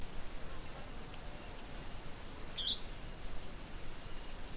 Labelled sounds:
African Shrike-flycatcher (Megabyas flammulatus)
- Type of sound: call
- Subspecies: flammulatus
- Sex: female
- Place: Parc National de la Forêt de Taï, Ivory Coast
- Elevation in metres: 130
- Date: 2015-03-04 13:00
- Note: On Mount Niénoukoué